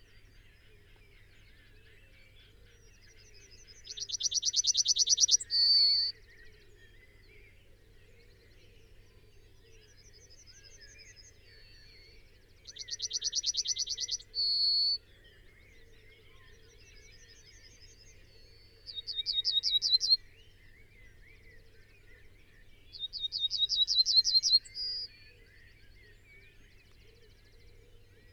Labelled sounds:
Yellowhammer (Emberiza citrinella)
- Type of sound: song